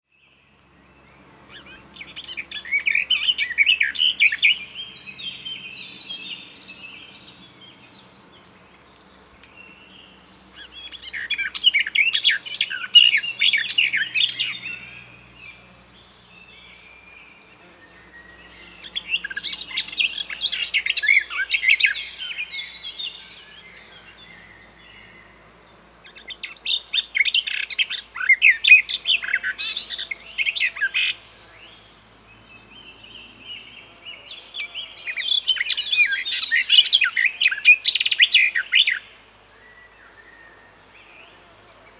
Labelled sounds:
Garden Warbler (Sylvia borin)
- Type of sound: song
- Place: Naturpark Stromberg-Heuchelberg, Baden-Württemberg, Germany
- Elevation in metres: 400
- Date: 2015-06-24
- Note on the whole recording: Hidden in dense brush. Early evening